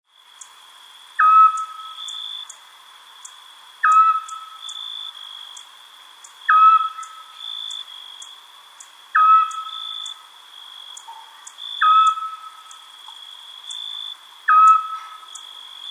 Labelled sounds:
Eurasian Scops Owl (Otus scops)
- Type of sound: song
- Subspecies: scops
- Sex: male
- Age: adult
- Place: Otok Ciovo, Općina Trogir, Split-Dalmatia County, Croatia
- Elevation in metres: 200
- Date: 2022-08-22 23:00